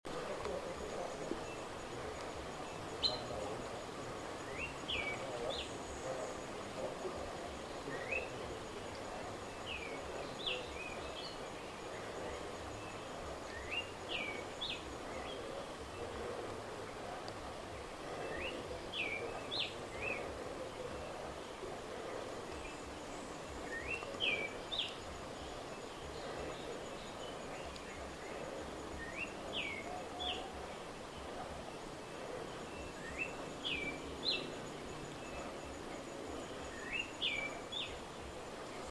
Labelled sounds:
Comoros Thrush (Turdus bewsheri)
- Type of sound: song
- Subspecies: moheliensis
- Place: Miringoni, Comoros
- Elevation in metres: 150
- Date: 2014-12-08 10:30
- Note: Singing well in a shady gully, a good candidate for a split as morphologically quite distinct